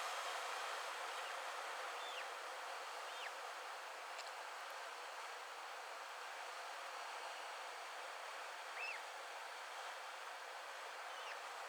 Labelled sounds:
Elliot's Storm Petrel (Oceanites gracilis)